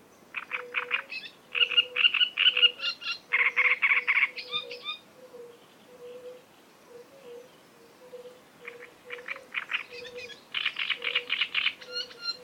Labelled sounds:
Great Reed Warbler (Acrocephalus arundinaceus)
- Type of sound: song